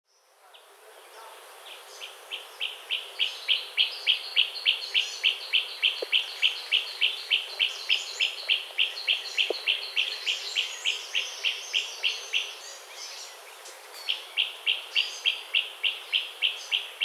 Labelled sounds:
Grey Apalis (Apalis cinerea)
- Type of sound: song
- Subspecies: cinerea
- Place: Gwassi Hills, Kenya
- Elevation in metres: 2150
- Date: 2015-10-28 10:30